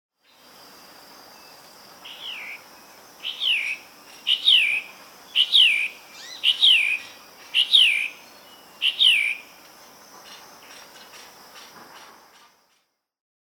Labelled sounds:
Varied Triller (Lalage leucomela)
- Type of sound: song
- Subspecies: polygrammica
- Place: Agogo Range, Southern Highlands Province, Papua New Guinea
- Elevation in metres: 1385
- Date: 2022-09-23 10:15